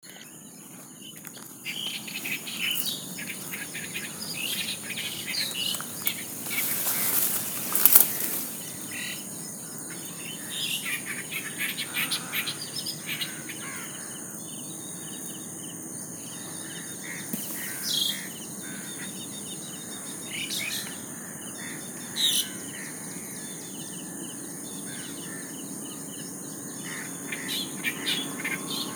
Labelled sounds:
Clamorous Reed Warbler (Acrocephalus stentoreus)
- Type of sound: song
- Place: Bhandup Pumping Stn., Mumbai Suburban, Maharashtra, India
- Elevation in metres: 0
- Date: 2020-09-27 09:00